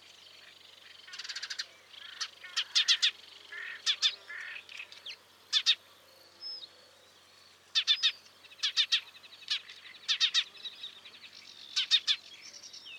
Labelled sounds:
Eurasian Tree Sparrow (Passer montanus)
- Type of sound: call